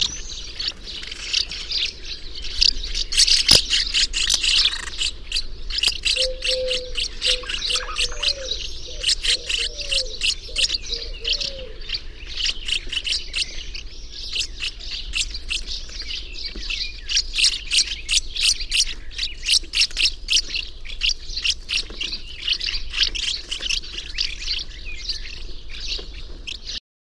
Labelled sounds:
Common House Martin (Delichon urbicum)
- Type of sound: song